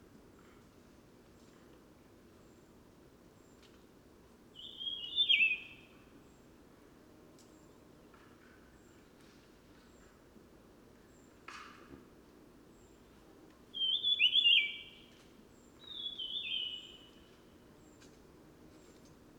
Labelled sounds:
Dusky Fulvetta (Schoeniparus brunneus)
- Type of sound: song